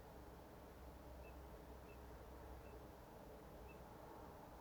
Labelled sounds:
Eurasian Teal (Anas crecca)
- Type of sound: nocturnal flight call
- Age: adult
- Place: Great Britain (near Ashton-in-Makerfield), Greater Manchester, England, United Kingdom
- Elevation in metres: 50
- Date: 2021-04-19 22:35
- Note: faint recording from unattended Olympus LS-P4 recorder in suburban garden